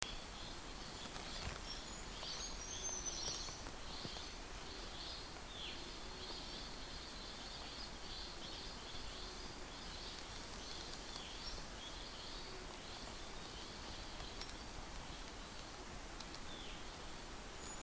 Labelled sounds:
Rusty-faced Parrot (Hapalopsittaca amazonina)
- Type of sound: call, calls of flock
- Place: La Aurora, Galan, Yariguies, Santander, Colombia
- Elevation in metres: 2700